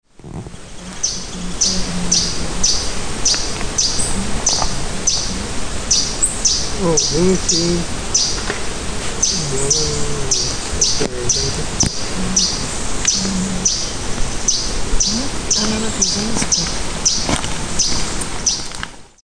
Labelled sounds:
Brown Violetear (Colibri delphinae)
- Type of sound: song
- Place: Ricaurte, RN La Planada, Narino, Colombia
- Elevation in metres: 2900
- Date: 2020-02-06 11:00